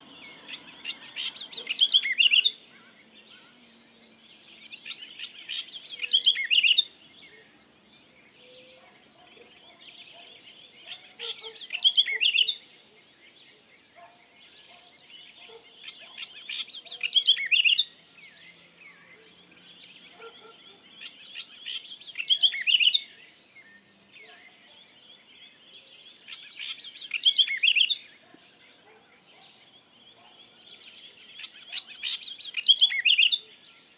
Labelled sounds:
House Wren (Troglodytes aedon)
- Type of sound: song
- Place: near Arnos Vale, Tobago, Trinidad & Tobago
- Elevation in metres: 30
- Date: 2013-05-09 06:00